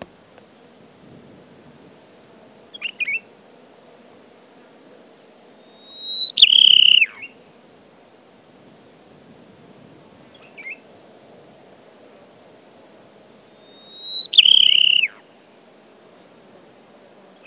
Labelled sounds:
African Rock Pipit (Anthus crenatus)
- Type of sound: song